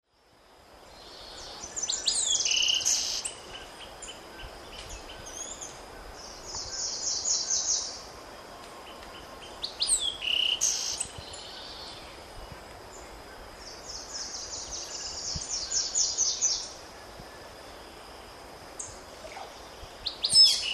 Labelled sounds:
Bronze-green Euphonia (Euphonia mesochrysa)
- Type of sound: song
- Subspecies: mesochrysa
- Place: Pachicutza, El Pangui, Zamora Chinchipe, Ecuador
- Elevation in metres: 1600
- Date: 2013-04-06 10:00